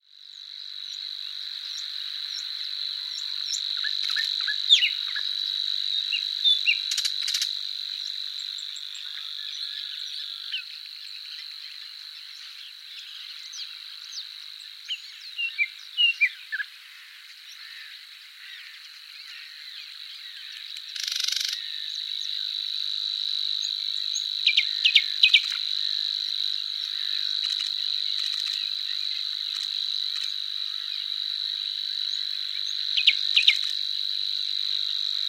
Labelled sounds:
Thrush Nightingale (Luscinia luscinia)
- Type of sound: call
- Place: Vadu, Comuna Corbu, Județul Constanța, Romania
- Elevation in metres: 0
- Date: 2017-04-30 07:00
- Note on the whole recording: I would like to consider this recording. I'am not sure whether its a common nightingale or a thrush nightingale